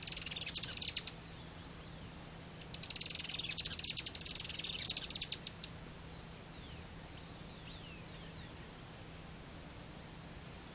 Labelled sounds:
Superciliaried Hemispingus (Thlypopsis superciliaris)
- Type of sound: song